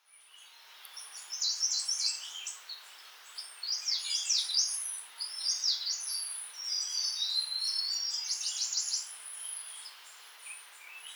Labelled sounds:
Blyth's Leaf Warbler (Phylloscopus reguloides)
- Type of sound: call, song
- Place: Tad Fane, Paksong KM38, Champasak, Laos
- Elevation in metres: 950
- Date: 2024-03-09 06:30